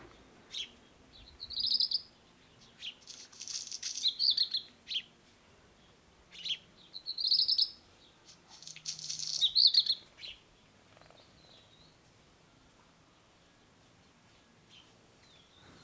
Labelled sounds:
Black Redstart (Phoenicurus ochruros)
- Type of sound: song